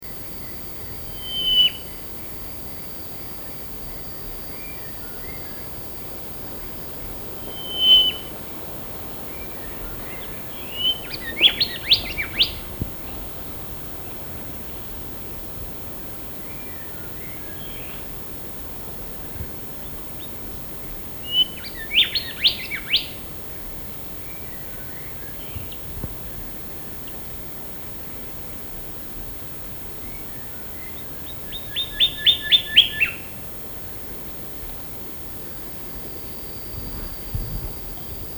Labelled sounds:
Mangrove Whistler (Pachycephala cinerea)
- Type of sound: song
- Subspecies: grisola
- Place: Java, Ujung Kolong, Cigenter, Indonesia
- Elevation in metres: 10